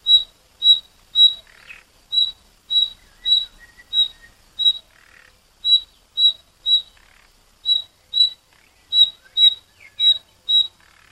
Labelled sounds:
Common Nightingale (Luscinia megarhynchos)
- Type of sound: call